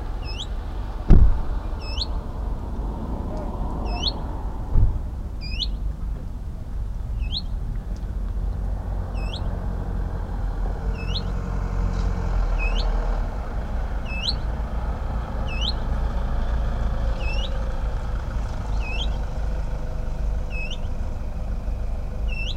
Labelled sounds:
Willow Warbler (Phylloscopus trochilus)
- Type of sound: call